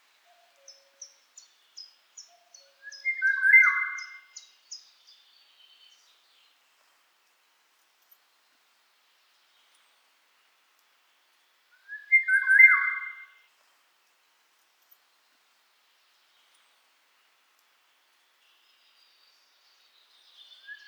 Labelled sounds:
Eurasian Golden Oriole (Oriolus oriolus)